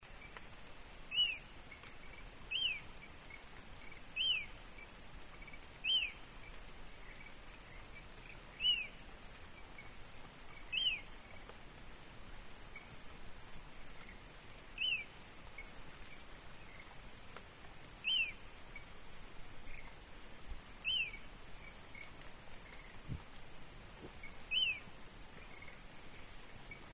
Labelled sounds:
Golden-faced Tyrannulet (Zimmerius chrysops)
- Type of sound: call
- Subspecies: chrysops
- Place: Montezuma Peak Road, Pueblo Rico, Risaralda, W Andes - Tatama National Park, Colombia
- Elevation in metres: 2275
- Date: 2012-11-18 08:00
- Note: call notes from Colombian W Andes chrysops ssp. I used to get this one mistakenly IDed as Zimmerius albigularis - Choco Tyrannulet